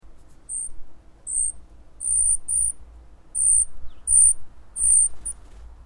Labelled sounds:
Eurasian Treecreeper (Certhia familiaris)
- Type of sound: call
- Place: Straumsbukta, Norway
- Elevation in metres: 90
- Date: 2008-12-10 12:00